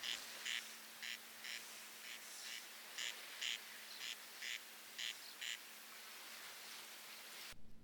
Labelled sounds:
Corn Crake (Crex crex)
- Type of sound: song
- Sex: male
- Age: adult
- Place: Hollandstoun, Orkney, Scotland, United Kingdom
- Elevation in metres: 10
- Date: 2022-06-02 13:00